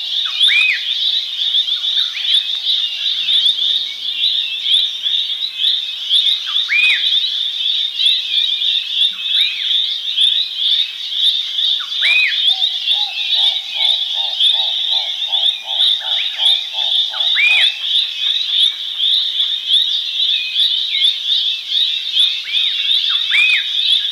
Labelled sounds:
Yellow-throated Greenbul (Arizelocichla chlorigula)
- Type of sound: song